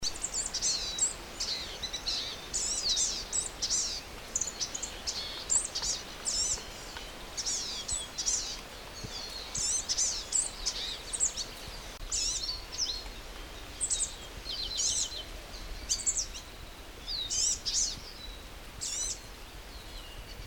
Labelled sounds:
Blue-grey Gnatcatcher (Polioptila caerulea)
- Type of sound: call
- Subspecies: amoenissima
- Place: Meling Ranch, Sierra San Pedro Martir, Baja California, Mexico
- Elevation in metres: 600
- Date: 2006-05-08
- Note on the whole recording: individual No 1